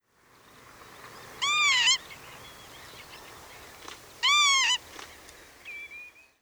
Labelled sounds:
Northern Lapwing (Vanellus vanellus)
- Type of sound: call
- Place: La Barre-de-Monts, Vendée, Pays de la Loire, France
- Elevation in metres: 0
- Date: 2021-04-09 16:39